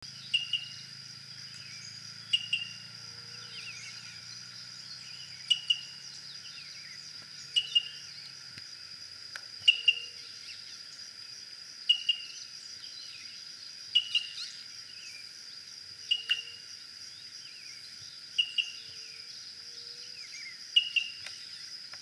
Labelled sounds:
White-naped Jay (Cyanocorax cyanopogon)
- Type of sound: call
- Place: Darcinópolis, Darcinópolis, Tocantins, Brazil
- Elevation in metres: 300
- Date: 2019-02-24 05:30
- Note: FCF 2658